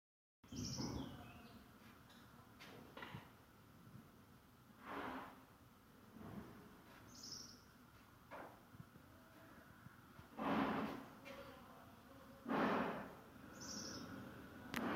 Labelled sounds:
Eurasian Blue Tit (Cyanistes caeruleus)
- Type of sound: call
- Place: Firenze (La Specola), Città Metropolitana di Firenze, Toscana, Italy
- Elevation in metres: 60
- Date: 2021-07-22 12:00